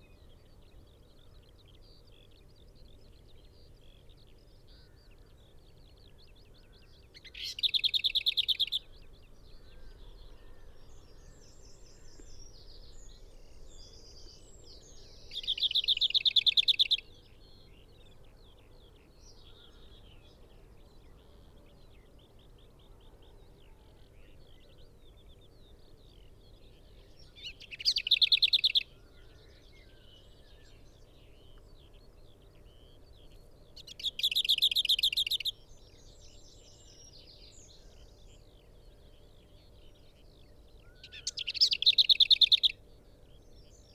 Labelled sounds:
Lesser Whitethroat (Curruca curruca)
- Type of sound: song